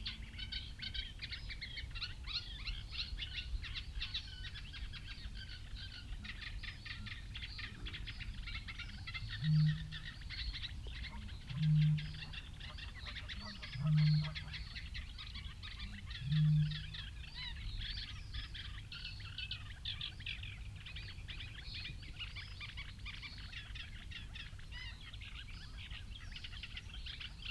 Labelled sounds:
Eurasian Bittern (Botaurus stellaris)
- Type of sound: song